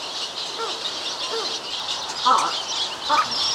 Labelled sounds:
Squacco Heron (Ardeola ralloides)
- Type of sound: alarm call, call
- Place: doñana visitable, sevilla, andalucía, Spain
- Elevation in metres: 0
- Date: 2018-05-27 06:30